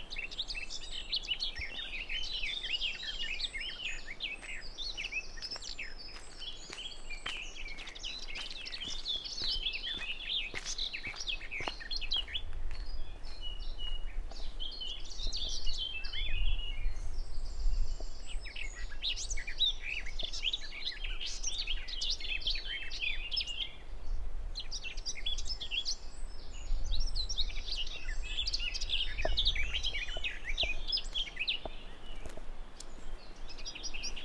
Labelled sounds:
Garden Warbler (Sylvia borin)
- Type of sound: song